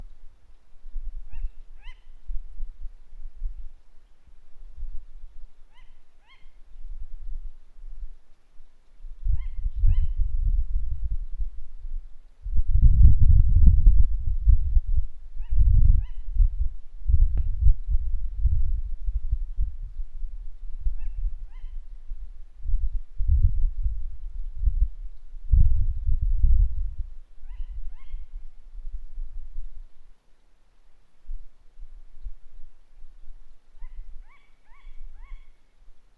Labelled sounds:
Tawny Owl (Strix aluco)
- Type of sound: call
- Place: Pallars Jussà (near La Torre de Cabdella), Lleida, Catalunya, Spain
- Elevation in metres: 1300
- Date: 2020-09-13 05:00